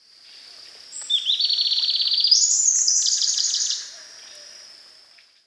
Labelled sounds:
Superb Fairywren (Malurus cyaneus)
- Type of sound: song
- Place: Dunn's Swamp, near Rylstone, NSW, Australia
- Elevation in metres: 650
- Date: 2014-11-04 06:00